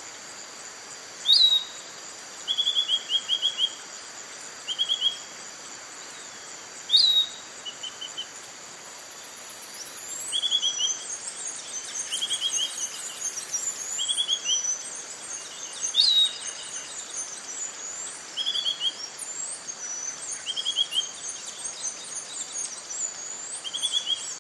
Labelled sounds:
Piratic Flycatcher (Legatus leucophaius)
- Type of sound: song